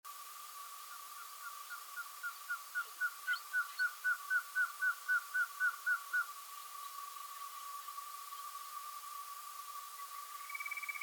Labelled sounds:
Blue-crowned Trogon (Trogon curucui)
- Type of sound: song
- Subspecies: peruvianus
- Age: adult
- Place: Machariapo Valley between Sepia and Sipla, Franz Tamayo, Bolivia
- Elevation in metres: 900
- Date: 2023-10-25 08:10